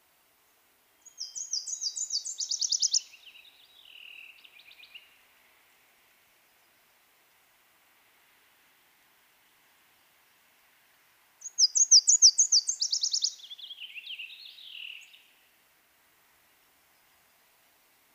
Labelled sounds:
Nashville Warbler (Leiothlypis ruficapilla)
- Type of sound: song